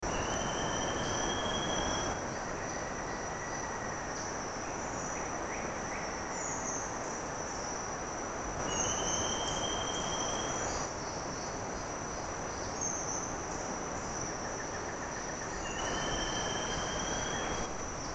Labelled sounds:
Trilling Gnatwren (Ramphocaenus melanurus)
- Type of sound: song
- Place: Reserva Natural Absoluta Cabo Blanco. Puntarenas, Costa Rica
- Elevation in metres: 50
- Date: 2013-02-02 08:00